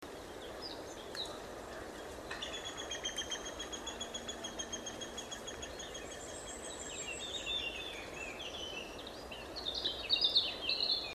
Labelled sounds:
Iberian Green Woodpecker (Picus sharpei)
- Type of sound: song
- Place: Praia Fluvial de Adaufe, Braga, Portugal
- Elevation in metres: 30
- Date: 2019-03-21 09:52